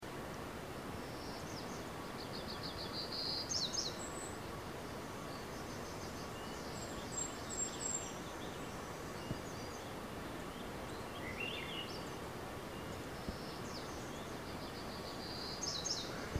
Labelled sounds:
Townsend's Warbler (Setophaga townsendi)
- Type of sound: song
- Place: Alderson trail, Waterton Lakes NP, Alberta, Canada
- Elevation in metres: 1600
- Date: 2015-07-04 17:00